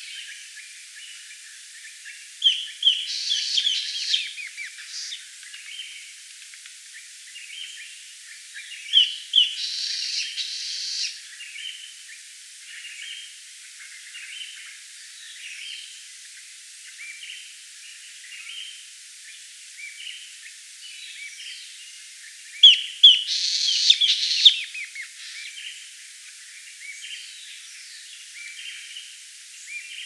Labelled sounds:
Klages's Antbird (Drymophila klagesi)
- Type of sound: song